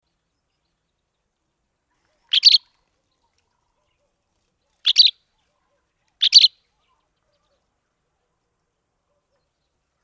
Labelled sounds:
Brown-tailed Rock Chat (Oenanthe scotocerca)
- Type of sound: song
- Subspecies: turkana
- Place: Sof Omar, Ethiopia
- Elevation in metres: 1200
- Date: 2015-01-01 07:10
- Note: songs in response to playback from a bird perched high in a large bush in dense thornscrub